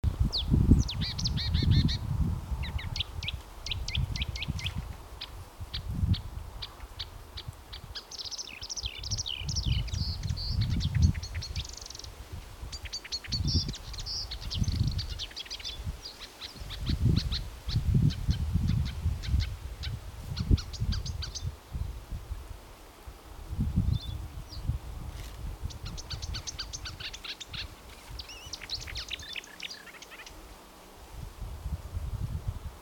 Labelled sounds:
Marsh Warbler (Acrocephalus palustris)
- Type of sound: song
- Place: Strängnäs Municipality, Södermanlands län, Sweden
- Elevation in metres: 10
- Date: 2020-05-31 13:55